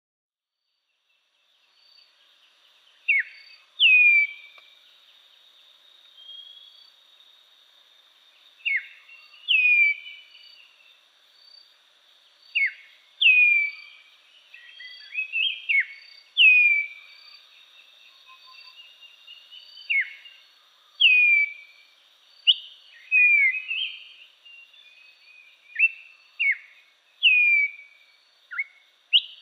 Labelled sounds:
Horsfield's Babbler (Malacocincla sepiaria)
- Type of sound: song
- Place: Kuala Terenggan area. Taman Negara, Pahang, Malaysia
- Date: 2014-06-03 09:30